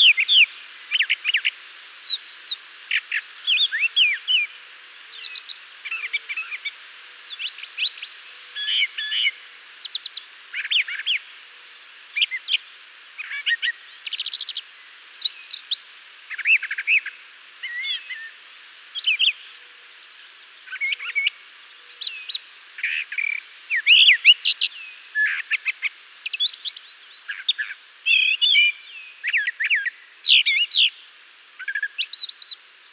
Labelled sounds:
Brown Thrasher (Toxostoma rufum)
- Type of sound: song